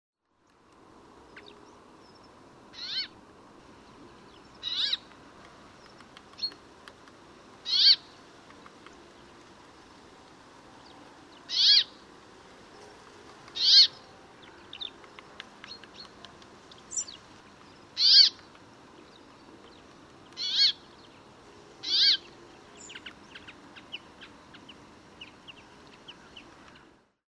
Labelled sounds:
Brambling (Fringilla montifringilla)
- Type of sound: call, flight call
- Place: Hoegaarden, Vlaams-Brabant, Vlaanderen, Belgium
- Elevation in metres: 100
- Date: 2021-10-24 10:00